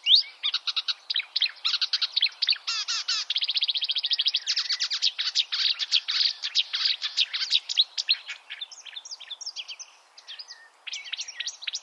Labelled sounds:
Marsh Warbler (Acrocephalus palustris)
- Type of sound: song